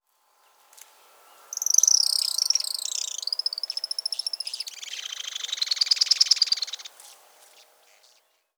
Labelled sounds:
Dusky-tailed Canastero (Pseudasthenes humicola)
- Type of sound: call, song
- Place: Cerro La Campana - Santa Cecilia, Chile
- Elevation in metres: 360
- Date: 2024-01-21 19:30